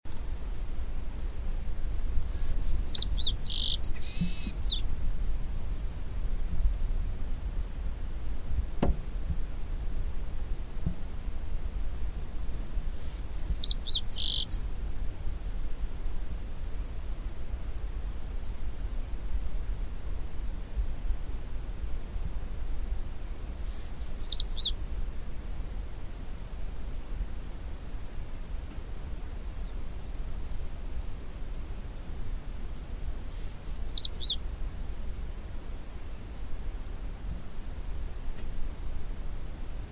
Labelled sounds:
Hellmayr's Pipit (Anthus hellmayri)
- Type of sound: song
- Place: Bom Jardim da Serra, Santa Catarina, Brazil
- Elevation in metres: 1400
- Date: 2009-11-24 17:00